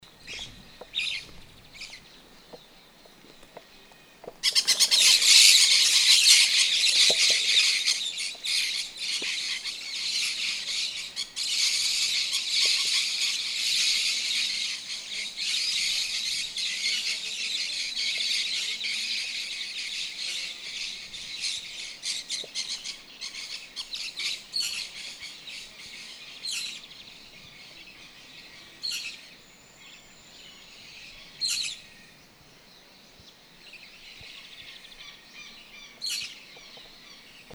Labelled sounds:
Maroon-bellied Parakeet (Pyrrhura frontalis)
- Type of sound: canto em voo
- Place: PE Intervales, Ribeirao Grande-SP, São Paulo, Brazil
- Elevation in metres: 950
- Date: 2017-03-21 12:05
- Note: habitat:Mata Atlântica - altitude; recorder:Sony PCM-M10; microphone:Sennheiser ME-066; volume setting:4.; weather:Nublado